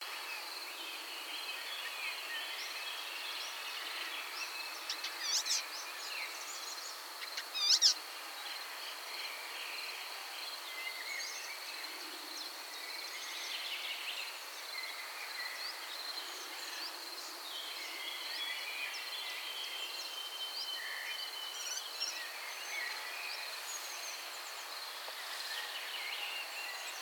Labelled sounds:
Icterine Warbler (Hippolais icterina)
- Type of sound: song
- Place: Gemeinde Schlins (near Schlins), Feldkirch, Vorarlberg, Austria
- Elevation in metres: 600
- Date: 2018-05-03
- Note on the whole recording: in a very dense shrub in a meadow (Magerwiese), on migration